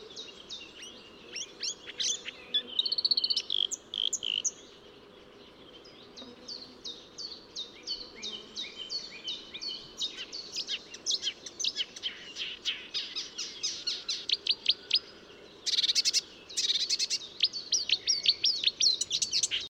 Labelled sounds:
Marsh Warbler (Acrocephalus palustris)
- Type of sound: song